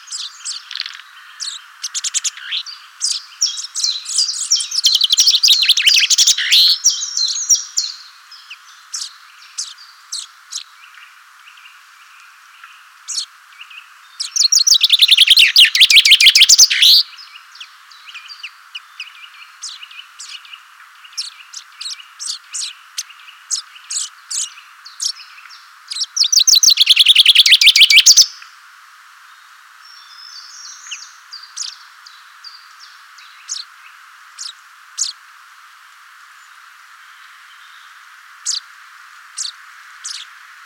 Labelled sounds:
Common Chaffinch (Fringilla coelebs)